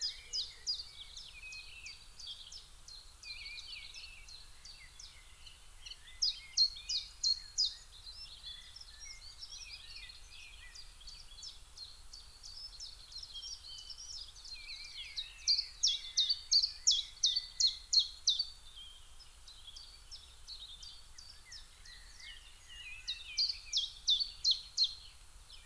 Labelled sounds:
Common Chiffchaff (Phylloscopus collybita)
- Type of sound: song